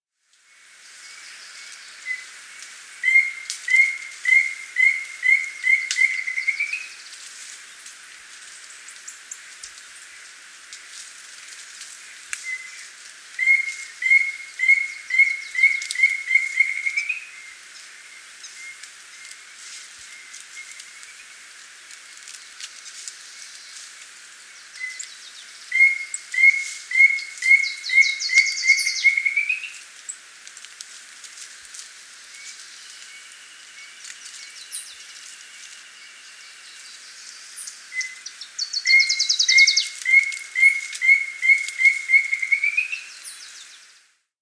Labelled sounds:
Chestnut-naped Antpitta (Grallaria nuchalis)
- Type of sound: song
- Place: Podocarpus Cajanuma, Loja, Ecuador
- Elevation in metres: 2500
- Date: 1993-12-25
- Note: ID certainty 100%. (Archiv. tape 23 side B track 38 seq. A)